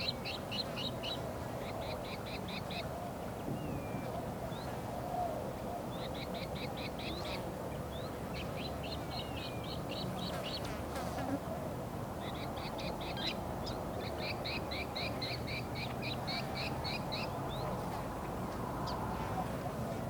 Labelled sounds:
Scissor-tailed Kite (Chelictinia riocourii)